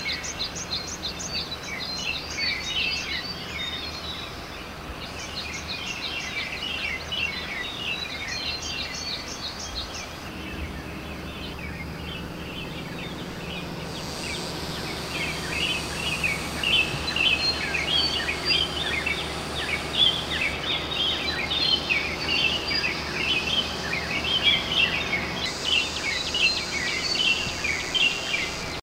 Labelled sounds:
Light-vented Bulbul (Pycnonotus sinensis)
- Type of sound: call